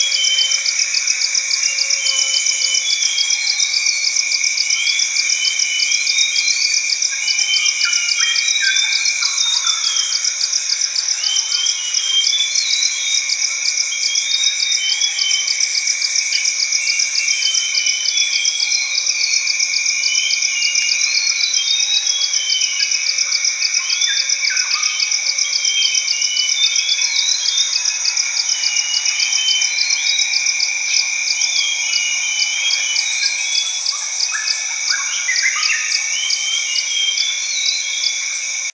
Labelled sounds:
Forest Robin (Stiphrornis erythrothorax)
- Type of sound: song